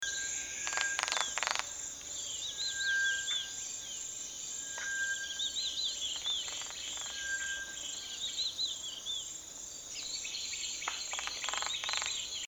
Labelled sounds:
Flappet Lark (Mirafra rufocinnamomea)
- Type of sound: flight call, song
- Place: North Swaka Forest Reserve, Mkushi, Central Province, Zambia
- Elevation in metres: 1200
- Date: 2023-12-17